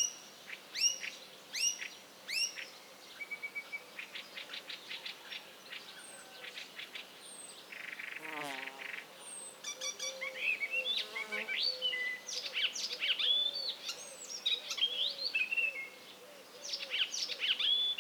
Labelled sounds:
Icterine Warbler (Hippolais icterina)
- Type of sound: song